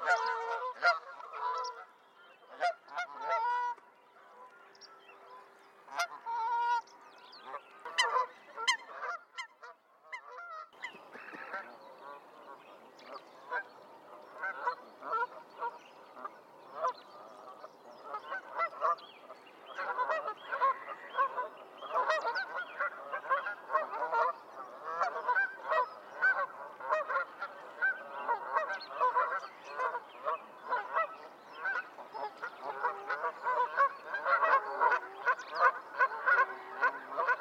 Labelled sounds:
Canada Goose (Branta canadensis)
- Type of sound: call